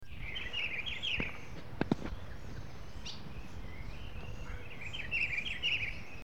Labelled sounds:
Rufous-browed Peppershrike (Cyclarhis gujanensis)
- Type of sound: song
- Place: Paraje María Soledad, Dpto Gral Belgrano, Misiones, Argentina
- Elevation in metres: 330
- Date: 2006-10-18 06:00